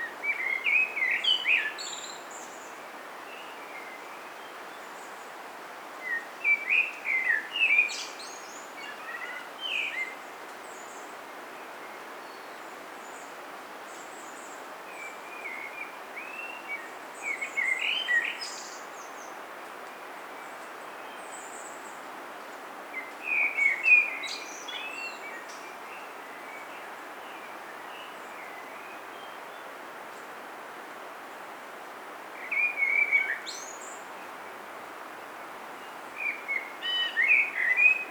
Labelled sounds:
Common Blackbird (Turdus merula)
- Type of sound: song